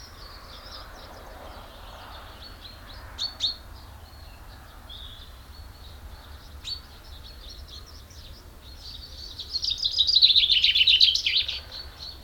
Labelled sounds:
Common Chaffinch (Fringilla coelebs)